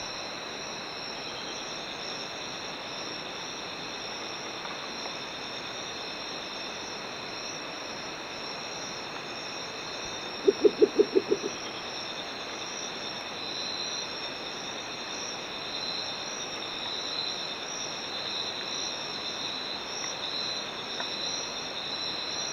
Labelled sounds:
Spectacled Owl (Pulsatrix perspicillata)
- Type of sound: song